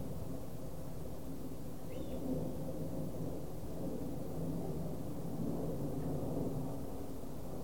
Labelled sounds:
Eurasian Oystercatcher (Haematopus ostralegus)
- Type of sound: flight call
- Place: Amersfoort, Graaf Janlaan, Utrecht, Netherlands
- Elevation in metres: 10
- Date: 2019-03-08 21:28